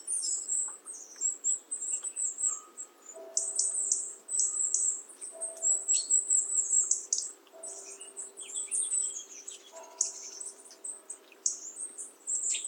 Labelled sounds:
Common Firecrest (Regulus ignicapilla)